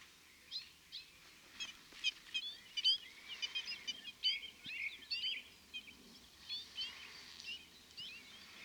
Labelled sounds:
Citril Finch (Carduelis citrinella)
- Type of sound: flight call
- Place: Parc naturel régional du Vercors (near Lans-en-Vercors), Isere, Auvergne-Rhône-Alpes, France
- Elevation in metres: 1700
- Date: 2022-05-26 07:00